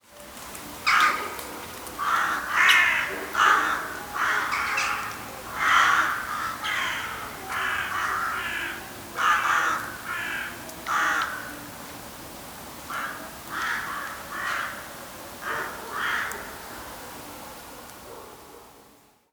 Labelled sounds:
Rook (Corvus frugilegus)
- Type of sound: alarm call, call
- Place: Bratislava, Bratislava III, Bratislava Region, Slovakia
- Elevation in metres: 280
- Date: 2015-12-19 11:30
- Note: Close of a gathering roost